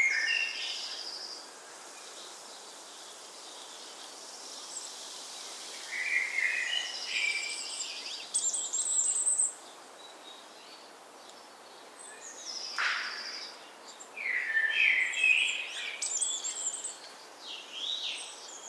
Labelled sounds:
Common Firecrest (Regulus ignicapilla)
- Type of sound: song